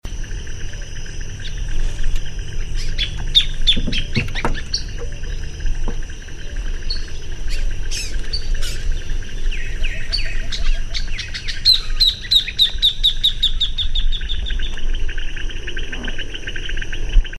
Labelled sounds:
Greater Thornbird (Phacellodomus ruber)
- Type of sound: song
- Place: Parque Estadual do Cantão, Caseara, Tocantins, Brazil
- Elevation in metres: 170
- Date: 2005-10-10 10:30